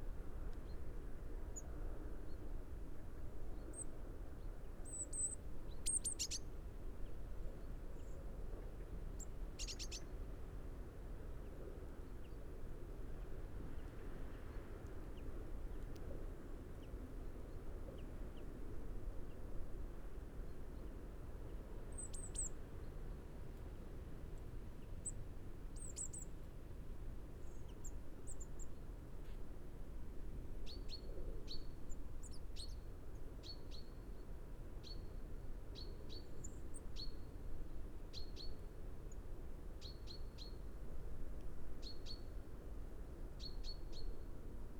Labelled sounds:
Eurasian Blue Tit (Cyanistes caeruleus)
- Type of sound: call